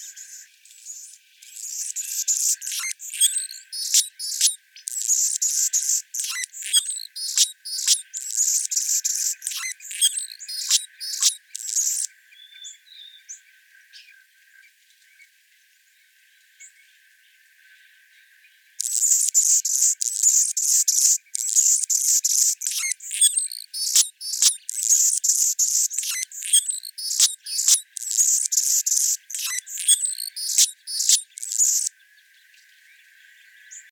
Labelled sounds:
Anna's Hummingbird (Calypte anna)
- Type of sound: Song